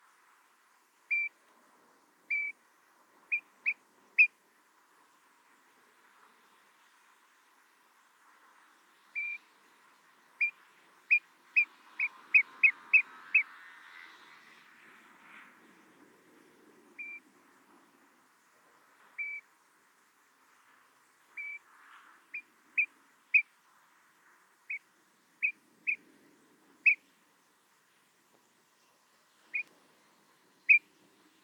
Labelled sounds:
Eurasian Dotterel (Charadrius morinellus)
- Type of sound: alarm call, call, calls from the ground
- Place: Hyères, Var, Provence-Alpes-Côte d'Azur, France
- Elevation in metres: 0
- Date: 2017-08-23 19:00